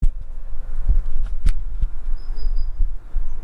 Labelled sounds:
Great Tit (Parus major)
- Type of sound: call
- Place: sevilla, andalucía, Spain
- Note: A bird perched on a tree near my window. Windy day